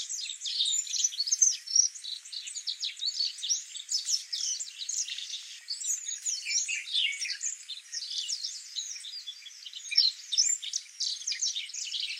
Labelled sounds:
Black-faced Bunting (Emberiza spodocephala)
- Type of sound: song